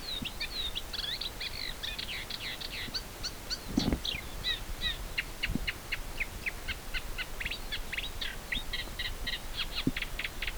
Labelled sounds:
Eurasian Reed Warbler (Acrocephalus scirpaceus)
- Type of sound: song
- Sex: male
- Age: adult
- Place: Valle de Lecrín (near Padul), Granada, Andalusia, Spain
- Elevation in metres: 700
- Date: 2023-06-11 09:16